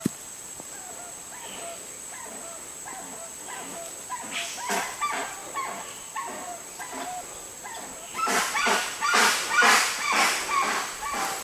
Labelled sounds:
Spix's Guan (Penelope jacquacu)
- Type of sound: song
- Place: San José de Payamino, Loreto, Orellana, Ecuador
- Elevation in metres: 300
- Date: 2019-03-01 13:30
- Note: Primary Forest